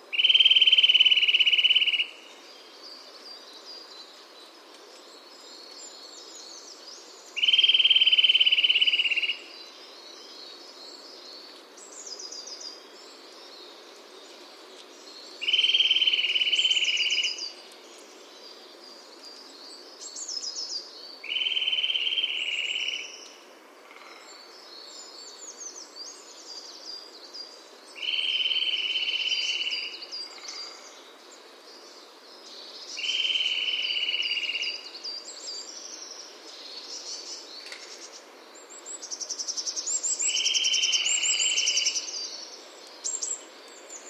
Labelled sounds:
Eurasian Nuthatch (Sitta europaea)
- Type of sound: song